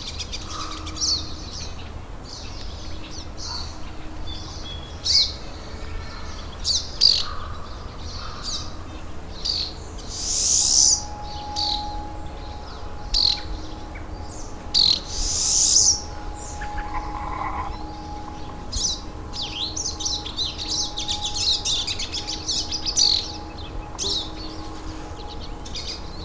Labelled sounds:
House Wren (Troglodytes aedon)